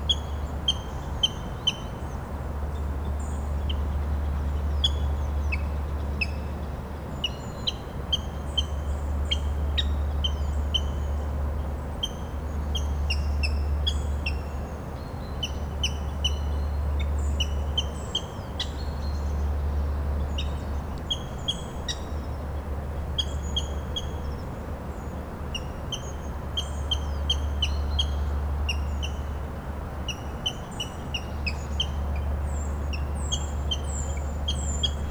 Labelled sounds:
Water Rail (Rallus aquaticus)
- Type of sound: call